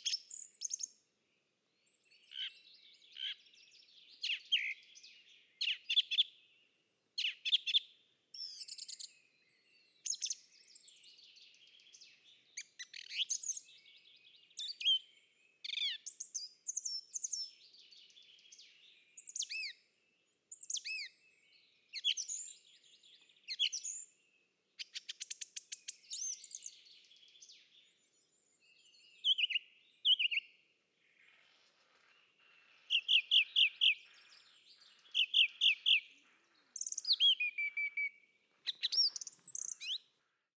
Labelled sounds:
Song Thrush (Turdus philomelos)
- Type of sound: song